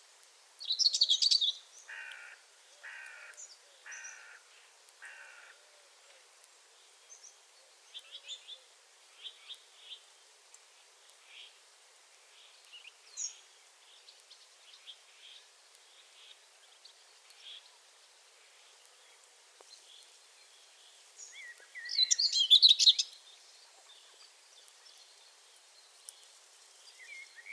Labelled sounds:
Common Whitethroat (Curruca communis)
- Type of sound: song